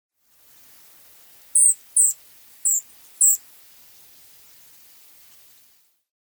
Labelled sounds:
Allen's Hummingbird (Selasphorus sasin)
- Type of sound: flight call
- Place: Tijuana Slough National Wildlife Refuge visitor center, Imperial Beach, San Diego County, California, United States
- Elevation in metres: 0
- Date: 2021-12-11 09:13